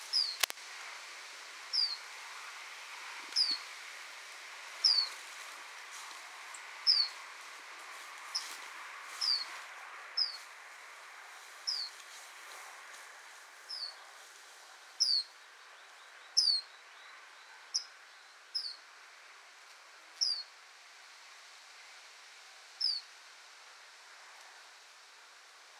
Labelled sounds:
Pine Bunting (Emberiza leucocephalos)
- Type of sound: call, flight call
- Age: juvenile
- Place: Shelekhov, Shelekhovsky District, Irkutskaya oblast', Russian Federation
- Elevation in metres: 460
- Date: 2019-06-28 12:00